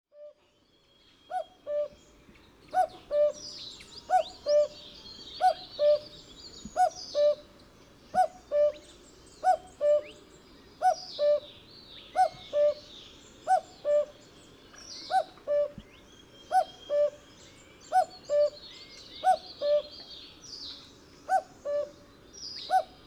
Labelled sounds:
Common Cuckoo (Cuculus canorus)
- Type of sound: song
- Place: Neora Valley National Park (near Lava), Darjeeling, West Bengal, India
- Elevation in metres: 2000
- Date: 2003-05-03 10:00